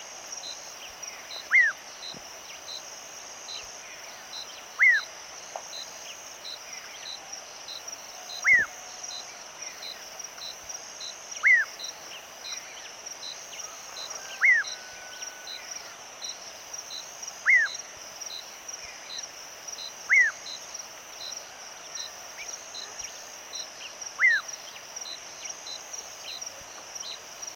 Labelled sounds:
Pygmy Nightjar (Nyctipolus hirundinaceus)
- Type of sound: song